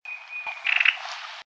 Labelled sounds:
Ochre-faced Tody-Flycatcher (Poecilotriccus plumbeiceps)
- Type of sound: call
- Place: Pindobas IV, Conceicao do Castelo-ES, Espírito Santo, Brazil
- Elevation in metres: 1100
- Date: 2004-09-06 00:00